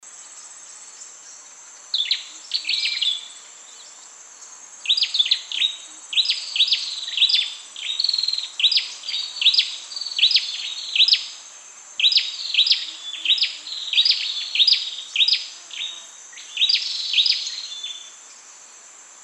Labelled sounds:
Ashy Tailorbird (Orthotomus ruficeps)
- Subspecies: concinnus